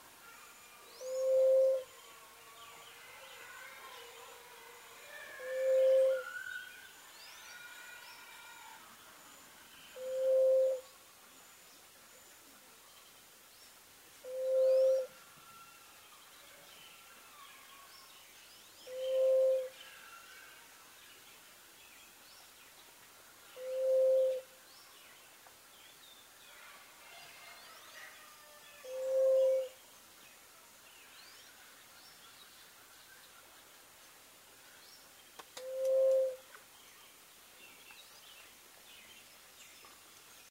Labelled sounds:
Grey-fronted Dove (Leptotila rufaxilla)
- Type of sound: song